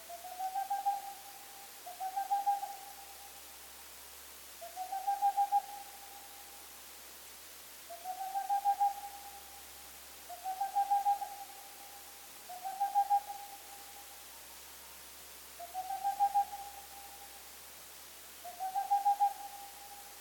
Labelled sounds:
Boreal Owl (Aegolius funereus)
- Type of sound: song